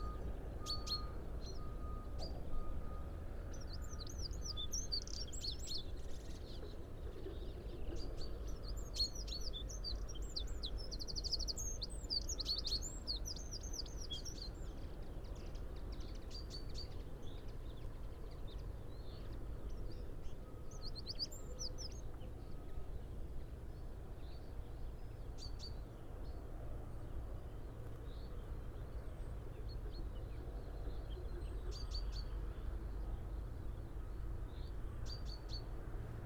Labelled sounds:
Eurasian Wren (Troglodytes troglodytes)
- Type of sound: song